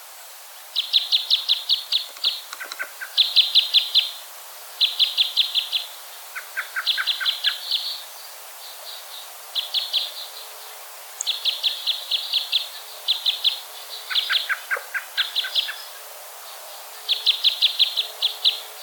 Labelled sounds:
Red Crossbill (Loxia curvirostra)
- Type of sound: call
- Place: Raccoon Pt Rd, Orcas Island, San Juan County, Washington, United States
- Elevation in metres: 100
- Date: 2020-08-11 08:00
- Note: toop calls from perched bird